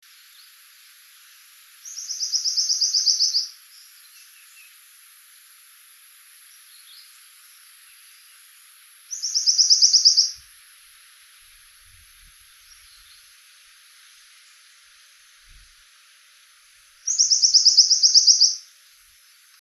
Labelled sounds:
White-browed Gnatcatcher (Polioptila bilineata)
- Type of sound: song
- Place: Canopy Tower, Panama
- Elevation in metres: 240
- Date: 2001-05-21